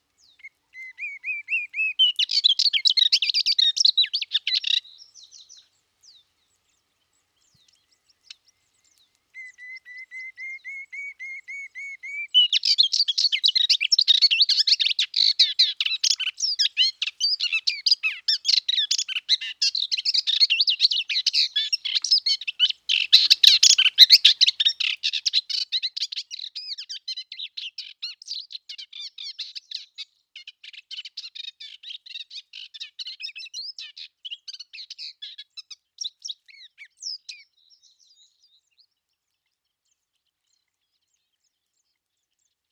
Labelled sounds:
Moustached Warbler (Acrocephalus melanopogon)
- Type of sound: song
- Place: Arrondissement d'Arles (near Arles), Bouches-du-Rhone, Provence-Alpes-Côte d'Azur, France
- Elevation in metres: 0
- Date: 2023-04-10 08:30